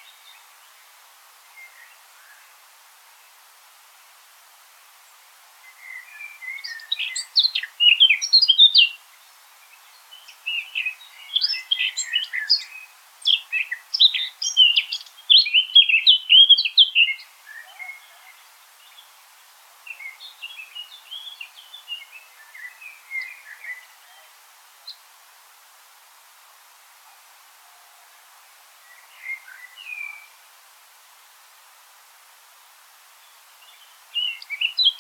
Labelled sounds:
Eurasian Blackcap (Sylvia atricapilla)
- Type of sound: song